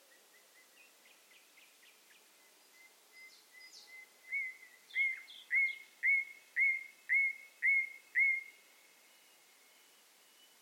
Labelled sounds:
Common Nightingale (Luscinia megarhynchos)
- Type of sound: song